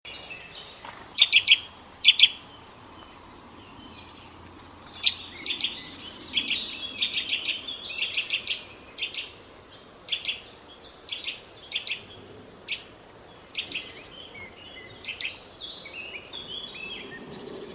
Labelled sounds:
Eurasian Nuthatch (Sitta europaea)
- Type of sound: alarm call
- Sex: female
- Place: Königstuhl Heidelberg, Germany
- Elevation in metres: 500
- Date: 2018-05-11 10:30